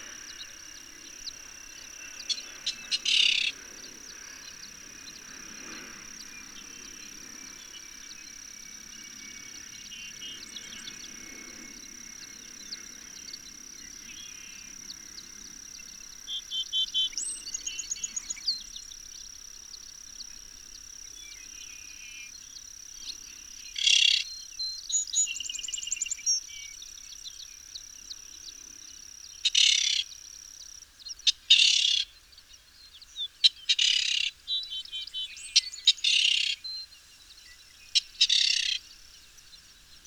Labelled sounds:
Aztec Rail (Rallus tenuirostris)
- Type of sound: song